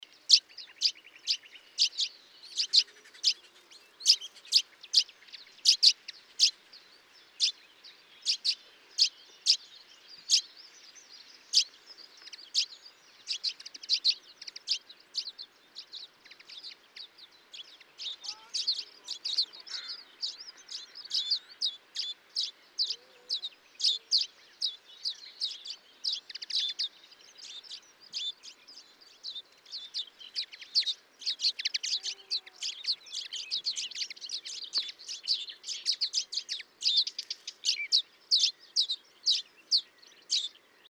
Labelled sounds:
Common Linnet (Linaria cannabina)
- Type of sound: call
- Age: juvenile
- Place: Zwinbosjes, Knokke-Heist, West-Vlaanderen, Belgium
- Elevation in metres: 0
- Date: 2016-06-13